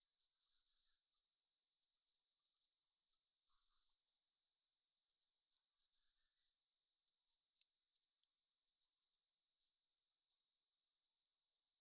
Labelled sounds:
Goldcrest (Regulus regulus)
- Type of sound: call